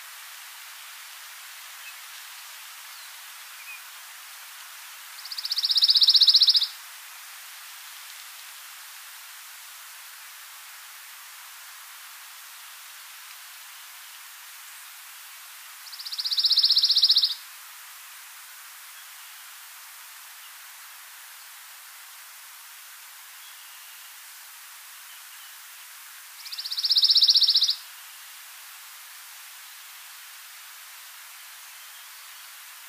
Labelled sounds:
Pine Warbler (Setophaga pinus)
- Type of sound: song